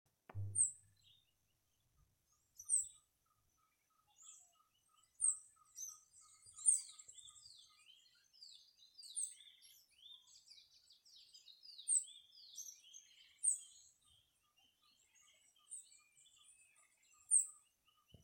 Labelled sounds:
Blue Dacnis (Dacnis cayana)
- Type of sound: call
- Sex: female
- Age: adult, uncertain
- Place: Cananéia, São Paulo, Brazil
- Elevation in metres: 30
- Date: 2019-11-23 11:45
- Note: Atlantic Forest